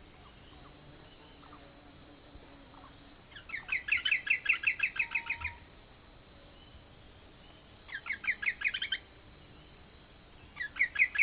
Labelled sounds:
Dusky Antbird (Cercomacroides tyrannina)